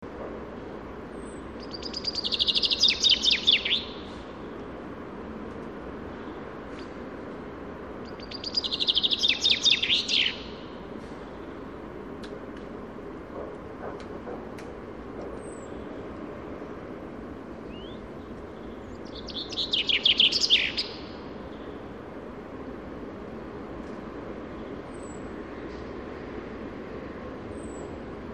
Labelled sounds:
Common Chaffinch (Fringilla coelebs)
- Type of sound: song, plastic song
- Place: Collinistrasse, Mannheim, Germany
- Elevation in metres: 97
- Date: 2012-02-29 7:35